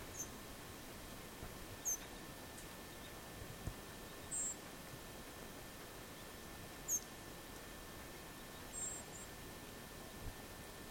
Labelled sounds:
Pallas's Rosefinch (Carpodacus roseus)
- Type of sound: call
- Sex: male
- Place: Muraviovka Park, Russian Federation
- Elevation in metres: 125
- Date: 2013-03-23 18:00